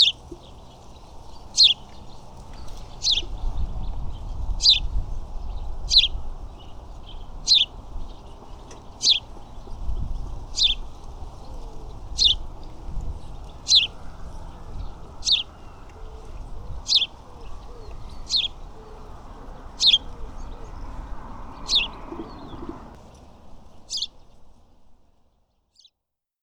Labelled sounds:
Italian Sparrow (Passer italiae)
- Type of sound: song